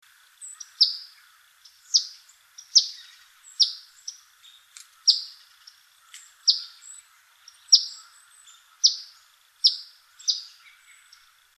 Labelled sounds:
Eastern Phoebe (Sayornis phoebe)
- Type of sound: call
- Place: Congaree NP, SC, United States
- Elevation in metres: 30
- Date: 2004-11-30
- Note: call note repeated